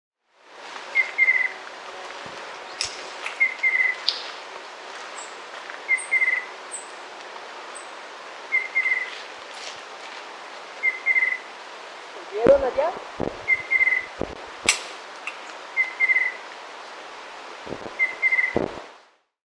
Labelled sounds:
Equatorial Antpitta (Grallaria saturata)
- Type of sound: song
- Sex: male
- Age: adult
- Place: La línea, Cajamarca, Tolima - camino desde el corregimiento de Toche, Colombia
- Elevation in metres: 3300
- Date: 2018-09-20 10:21